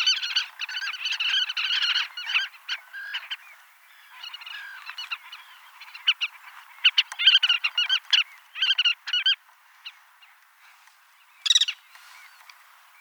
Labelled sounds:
Collared Pratincole (Glareola pratincola)